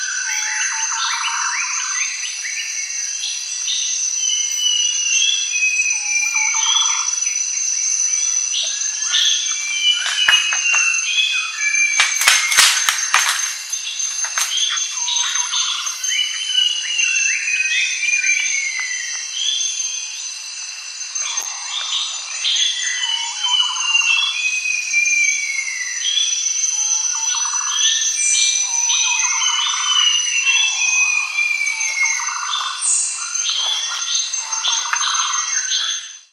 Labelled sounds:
Green Broadbill (Calyptomena viridis)
- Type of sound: song
- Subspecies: caudacuta
- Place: Taman Negara, Pahang, Malaysia
- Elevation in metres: 100
- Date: 2010-08-09 07:00